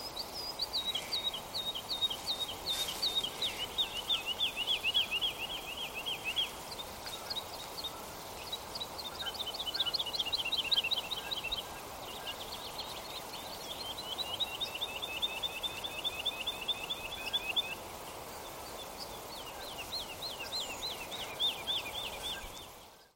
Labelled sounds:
Woodlark (Lullula arborea)
- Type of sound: song